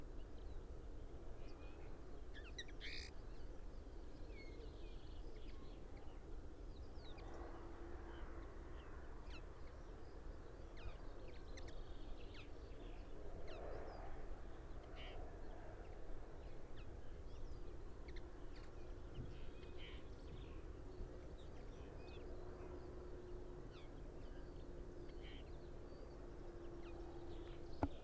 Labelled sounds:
Common Linnet (Linaria cannabina)
- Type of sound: call, song
- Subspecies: cannabina
- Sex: male
- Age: adult
- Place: Ryedale District (near West Lutton), North Yorkshire, England, United Kingdom
- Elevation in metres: 100
- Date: 2022-03-19 08:00
- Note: Linnet song ... call ... not edited ... background noise